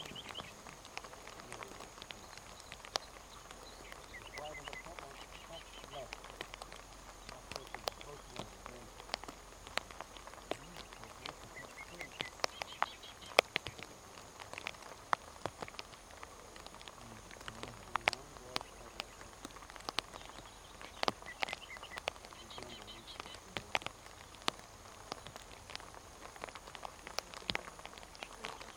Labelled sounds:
Australian Reed Warbler (Acrocephalus australis)
- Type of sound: call, song
- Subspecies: sumbae
- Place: New Britain, West New Britain Province, Papua New Guinea
- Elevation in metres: 30
- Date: 2019-09-15 16:30
- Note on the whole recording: Not sure which taxon is here, maybe sumbae? Quite where it is best placed is also open to question